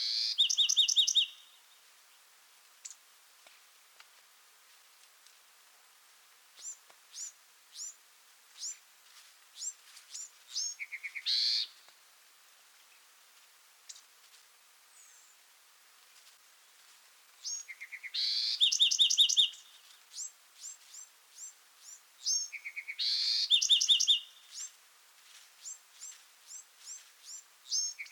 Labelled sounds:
Bewick's Wren (Thryomanes bewickii)
- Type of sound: song